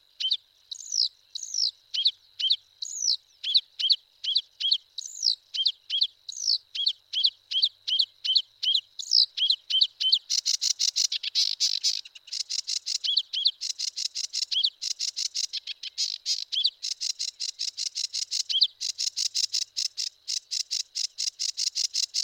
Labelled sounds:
Sedge Warbler (Acrocephalus schoenobaenus)
- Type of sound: song